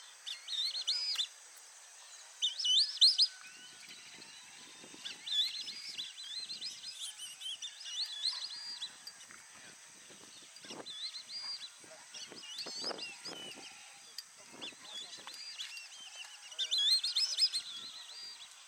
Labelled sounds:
Black-bellied Whistling Duck (Dendrocygna autumnalis)
- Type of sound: flight call
- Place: Muelle San Miguelito (near San Miguelito), Departamento de Río San Juan, Nicaragua
- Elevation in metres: 30
- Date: 2017-03-09 06:00